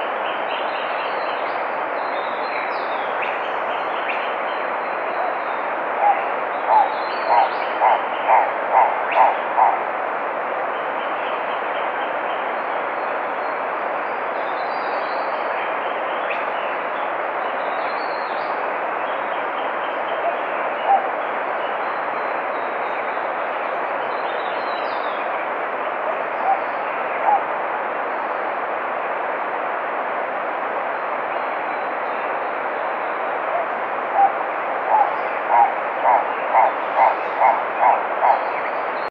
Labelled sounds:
Fischer's Turaco (Tauraco fischeri)
- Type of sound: song